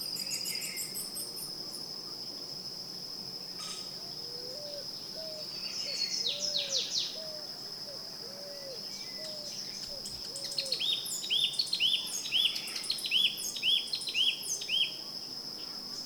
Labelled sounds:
Grey-headed Tanager (Eucometis penicillata)
- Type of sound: song